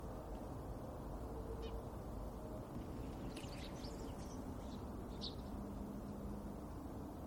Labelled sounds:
Eurasian Tree Sparrow (Passer montanus)
- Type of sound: call
- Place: Region Hannover (near Uetze), Niedersachsen, Germany
- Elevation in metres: 40
- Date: 2021-08-06 06:50
- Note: Tascam DR-05X – recording not modified. Habitat: Shrubs/ small trees along fields